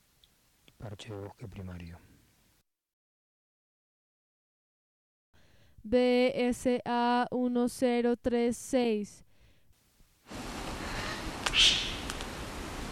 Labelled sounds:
Black-collared Jay (Cyanolyca armillata)